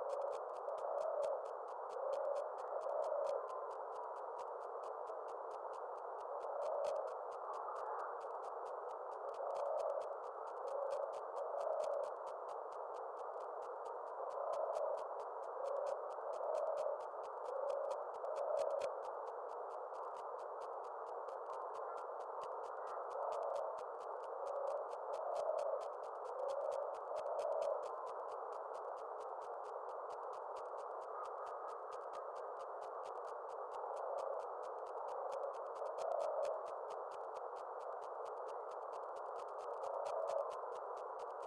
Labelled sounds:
European Turtle Dove (Streptopelia turtur)
- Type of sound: song